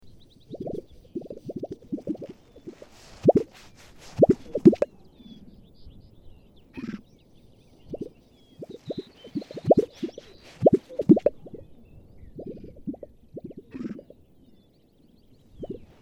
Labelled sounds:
Gunnison Grouse (Centrocercus minimus)
- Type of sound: lekking
- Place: Gunnison Gorge National Conservation Area, Montrose Co., Colorado, United States
- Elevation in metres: 2300
- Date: 2012-05-03 6:00
- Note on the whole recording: lekking sounds from ~20 males, with one bird in particular very close to the mic. Most of the sounds are the bubbling vocalizations given by the birds inflating their esophogeal pouches during their display. Also audible are wing whooshes during each display, and occasional 'snoring' calls (i.e, at 6.7s). I believe the quite mechanical rattle sound starting at 45.5 second is a tail rattle from an off mic bird. This recording taken by a microphone left on the lek, the closest bird was about 2m from the mic. Exact location of the lek withheld due to the sensitive nature of the species